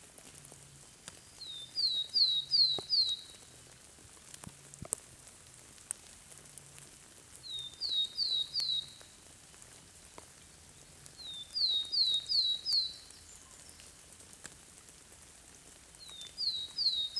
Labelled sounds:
Willow Tit (Poecile montanus)